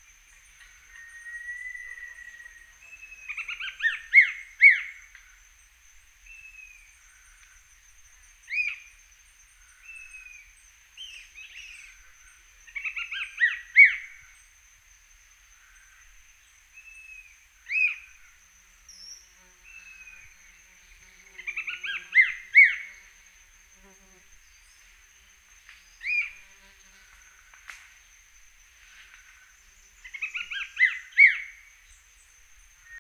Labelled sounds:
Greyish Mourner (Rhytipterna simplex)
- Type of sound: song